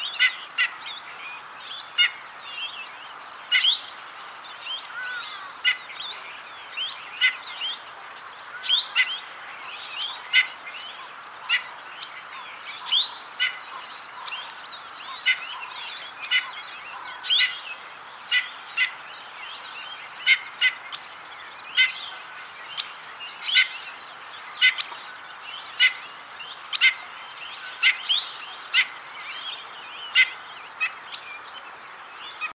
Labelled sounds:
Cape Spurfowl (Pternistis capensis)
- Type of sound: birds